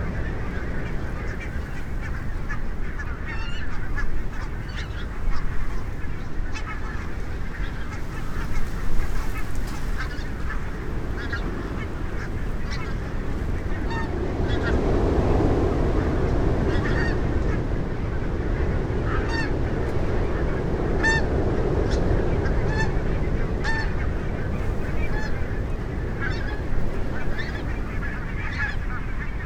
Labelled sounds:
Barnacle Goose (Branta leucopsis)